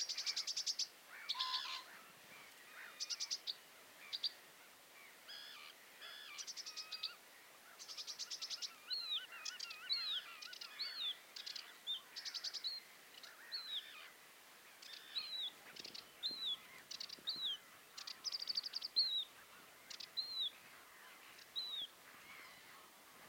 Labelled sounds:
Sedge Warbler (Acrocephalus schoenobaenus)
- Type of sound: song